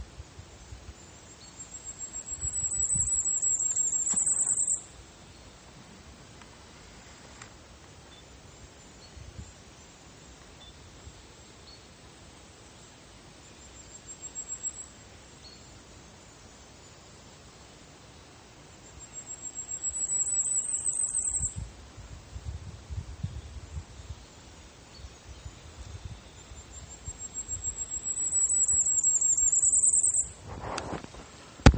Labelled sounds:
Common Firecrest (Regulus ignicapilla)
- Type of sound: song
- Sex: male
- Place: Fagersta Municipality, Västmanlands län, Sweden
- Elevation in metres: 150
- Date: 2020-06-14 11:00